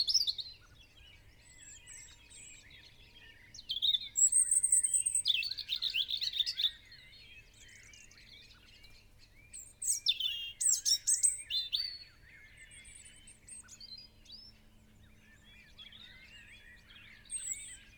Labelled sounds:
European Robin (Erithacus rubecula)
- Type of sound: song